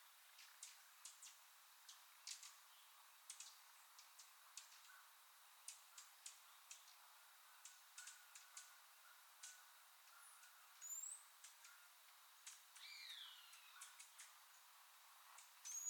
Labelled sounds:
Orange-breasted Fruiteater (Pipreola jucunda)
- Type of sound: call